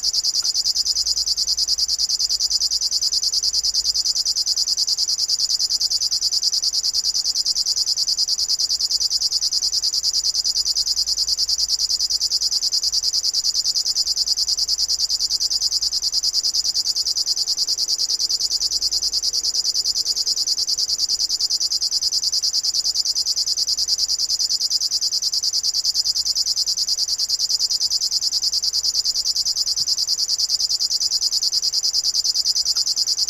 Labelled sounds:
River Warbler (Locustella fluviatilis)
- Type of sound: song